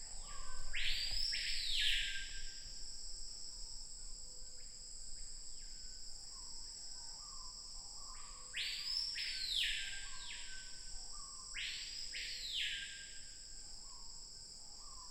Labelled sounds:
Screaming Piha (Lipaugus vociferans)
- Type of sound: song